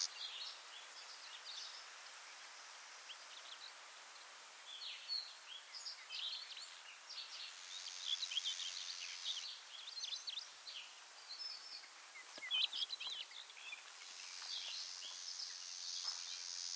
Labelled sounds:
Chinese Bush Warbler (Locustella tacsanowskia)
- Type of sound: song